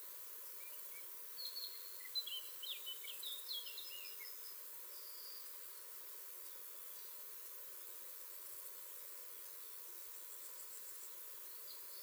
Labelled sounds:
Eurasian Blackcap (Sylvia atricapilla)
- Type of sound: song